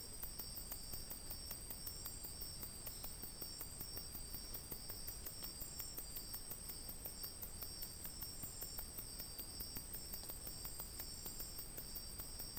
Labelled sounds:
Marbled Frogmouth (Podargus ocellatus)
- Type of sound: call